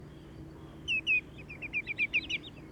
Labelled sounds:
Common Redshank (Tringa totanus)
- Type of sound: call, song
- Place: Hyères, Var, Provence-Alpes-Côte d'Azur, France
- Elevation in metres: 0
- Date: 2017-09-10 07:30